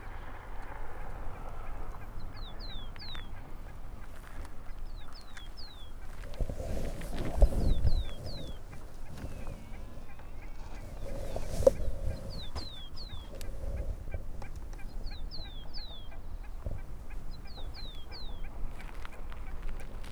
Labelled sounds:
Magellanic Snipe (Gallinago magellanica)
- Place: Ushuaia, Ushuaia Department, Tierra del Fuego, Argentina
- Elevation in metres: 0
- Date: 2022-12-03 08:30